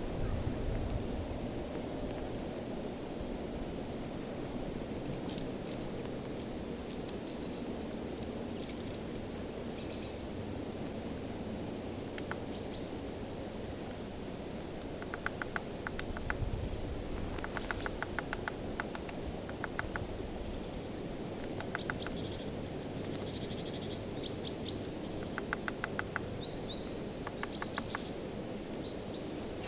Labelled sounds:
Goldcrest (Regulus regulus)